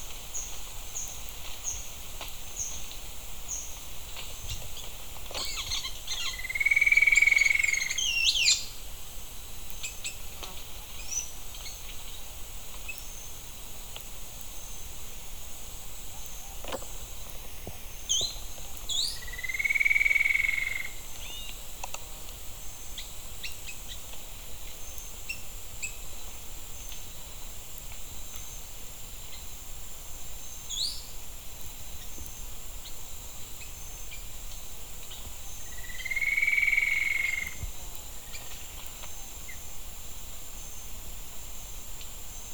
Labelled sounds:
Spot-backed Antwren (Herpsilochmus dorsimaculatus)